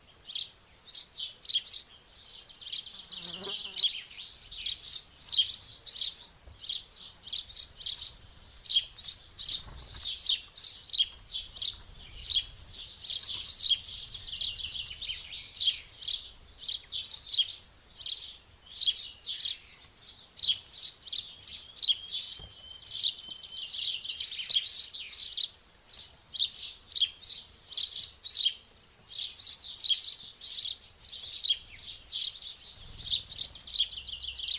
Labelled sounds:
House Sparrow (Passer domesticus)